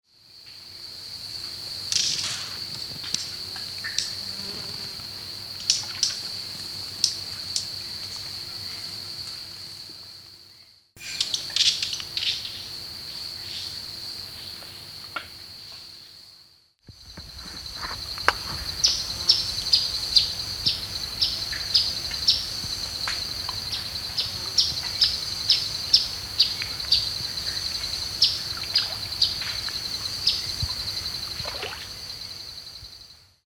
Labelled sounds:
Green Kingfisher (Chloroceryle americana)
- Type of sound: call, calls
- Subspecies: cabanisii
- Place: El Oro: Puerto Pitahaya, Ecuador
- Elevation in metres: 0
- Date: 2002-08-02 6:13